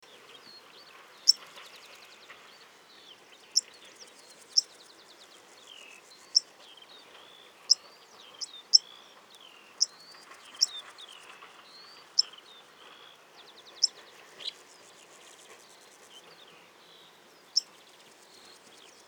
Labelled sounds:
Corn Bunting (Emberiza calandra)
- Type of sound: alarm call, song
- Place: Hélécine, Brabant Wallon, Belgium
- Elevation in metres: 60
- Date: 2020-06-20